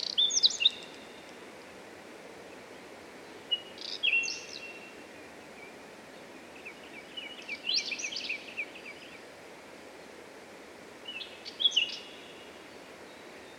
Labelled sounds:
Whinchat (Saxicola rubetra)
- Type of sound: song